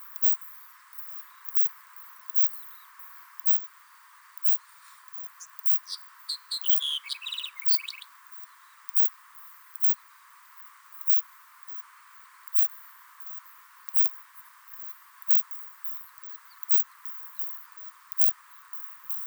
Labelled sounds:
Black-headed Bunting (Emberiza melanocephala)